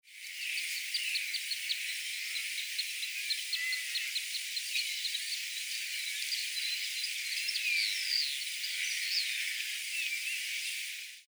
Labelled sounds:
African Black Swift (Apus barbatus)
- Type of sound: call
- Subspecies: roehli
- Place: Iten, Kenya
- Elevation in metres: 2300
- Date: 2017-12-09 18:30